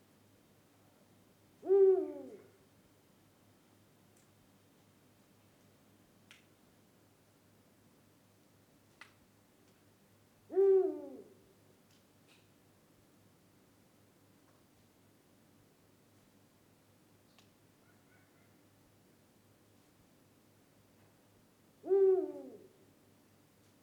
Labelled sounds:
Eurasian Eagle-Owl (Bubo bubo)
- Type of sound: song